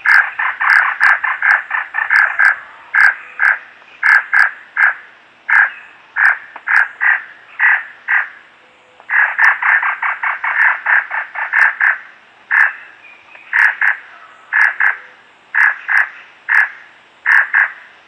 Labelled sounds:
Great Antshrike (Taraba major)
- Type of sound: alarm call